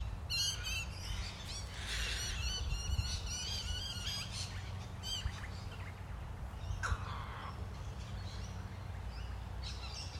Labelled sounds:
White-faced Heron (Egretta novaehollandiae)
- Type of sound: call
- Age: adult
- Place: Northern Memorial Park (near Glenroy), City of Merri-bek, Victoria, Australia
- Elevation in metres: 80
- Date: 2023-09-10 09:00
- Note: TA bird calling while perched in a tree near the lake> Another bird flies into a nearby tree, possibly squabbling